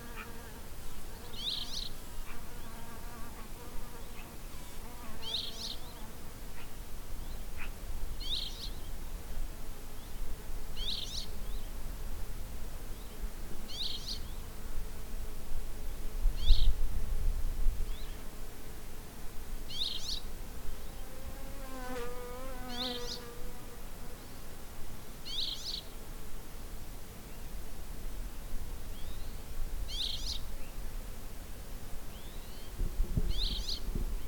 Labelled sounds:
Rock Sparrow (Petronia petronia)
- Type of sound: call